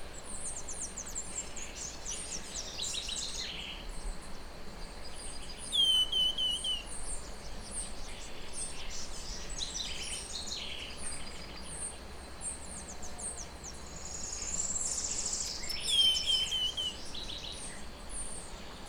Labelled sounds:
Cinnamon Becard (Pachyramphus cinnamomeus)
- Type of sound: song